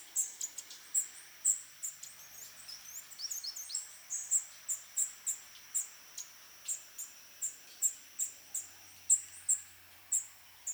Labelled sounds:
Black-and-white Warbler (Mniotilta varia)
- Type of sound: call